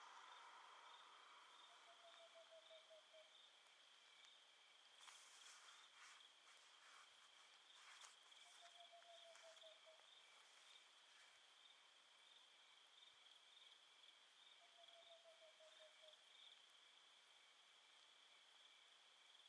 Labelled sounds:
Whiskered Screech Owl (Megascops trichopsis)
- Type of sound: song
- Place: Madera Canyon, Santa Cruz Co., Arizona, United States
- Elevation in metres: 1500
- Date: 2016-07-02 21:45
- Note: Bird calling a couple hours after sundown. Heard from the Amphitheater Parking Area above the Santa Rita Lodge. Recording filtered. This bird changed its song type to the morse code pattern following this clip. See XC326301